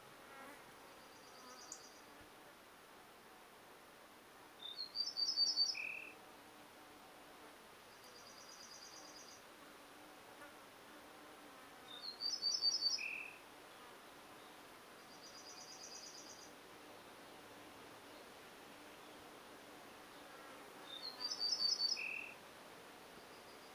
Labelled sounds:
Ortolan Bunting (Emberiza hortulana)
- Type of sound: song